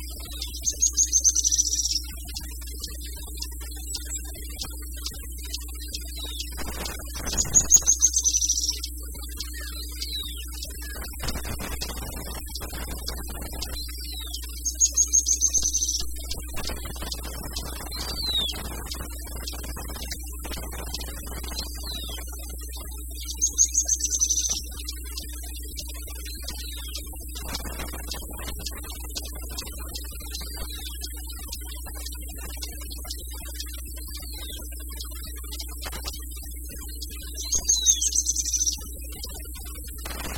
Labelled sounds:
Grey-headed Spinetail (Cranioleuca semicinerea)
- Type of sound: song